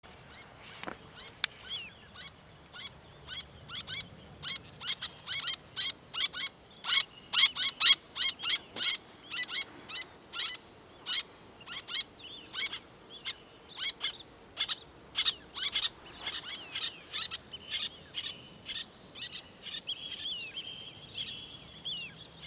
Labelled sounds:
Little Tern (Sternula albifrons)
- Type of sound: alarm call
- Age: adult
- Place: Poretskoe, Poretskiy Rayon, Chuvashia Republic, Russian Federation
- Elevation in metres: 70
- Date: 2023-07-09 09:00